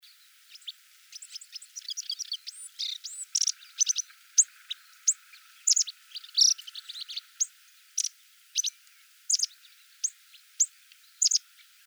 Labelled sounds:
Botteri's Sparrow (Peucaea botterii)
- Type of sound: interaction
- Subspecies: arizonae
- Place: Rodeo, Hidalgo County, New Mexico, United States
- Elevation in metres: 1200
- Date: 2012-07-08 07:49
- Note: agonistic interaction between two males; excerpted from another recording to highlight the interaction vocalization; 2nd excerpt involving the same birds as prior cut of same type